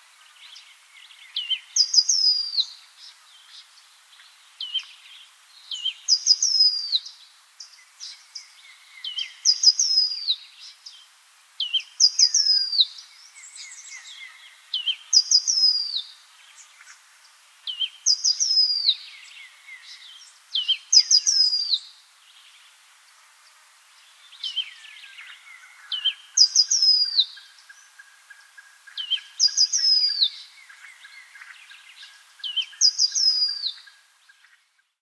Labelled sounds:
Mountain Wagtail (Motacilla clara)
- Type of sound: song